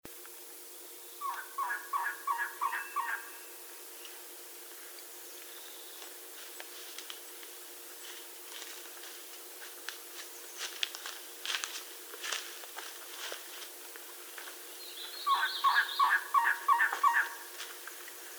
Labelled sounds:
Elegant Trogon (Trogon elegans)
- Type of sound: call, song
- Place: South Fork Cave Creek Canyon, Chiricahua Mountains, Cochise County, Arizona, United States
- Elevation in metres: 1700
- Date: 1990-07-03
- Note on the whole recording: Natural song and call from a male (different from XC135952) in semi-humid sycamore-oak-juniper-pine vegetation near creek